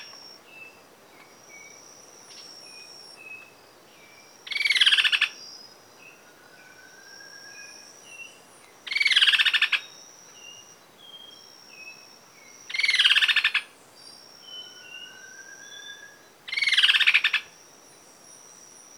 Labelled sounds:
Buff-throated Foliage-gleaner (Automolus ochrolaemus)
- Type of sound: song